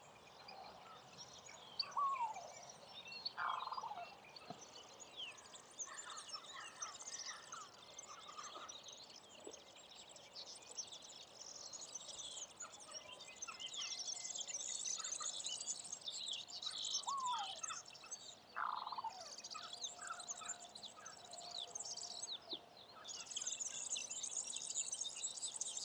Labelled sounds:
Black-bellied Sandgrouse (Pterocles orientalis)
- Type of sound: call, flight call
- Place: Tudela (near Ablitas), Navarra, Navarra, Spain
- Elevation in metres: 380
- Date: 2018-07-03 07:00